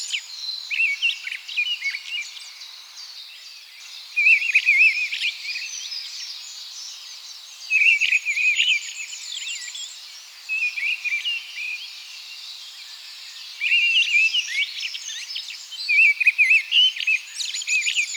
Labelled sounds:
Mistle Thrush (Turdus viscivorus)
- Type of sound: song